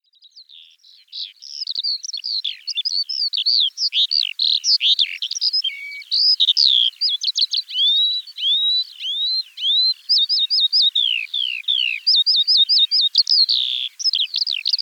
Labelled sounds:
Eurasian Skylark (Alauda arvensis)
- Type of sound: song
- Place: Eidsbotn, Levanger, Nord-Trøndelag, Norway
- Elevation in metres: 0
- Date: 2015-05-13 07:00